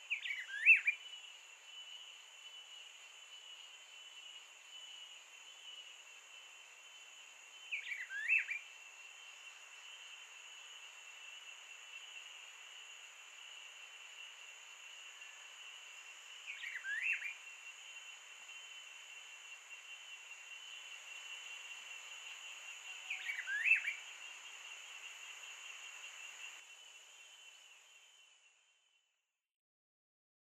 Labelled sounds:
Rufous-browed Peppershrike (Cyclarhis gujanensis)
- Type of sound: song